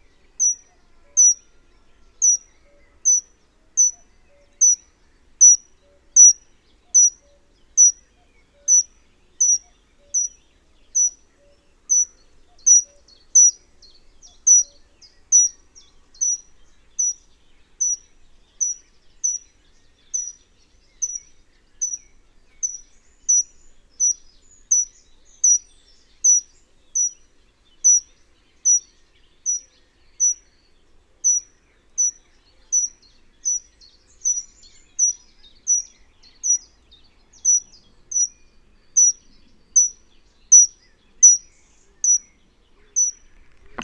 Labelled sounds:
Dunnock (Prunella modularis)
- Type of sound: call